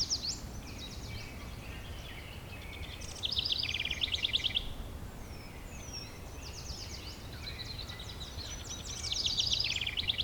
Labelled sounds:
House Wren (Troglodytes aedon)
- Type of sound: song